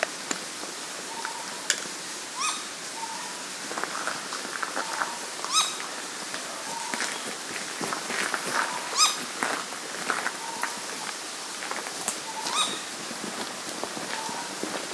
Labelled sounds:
Ryukyu Scops Owl (Otus elegans)
- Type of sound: call
- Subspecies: elegans
- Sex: female
- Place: Amami National forest, north part of Amami, Japan
- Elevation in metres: 260
- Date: 2018-03-02 19:30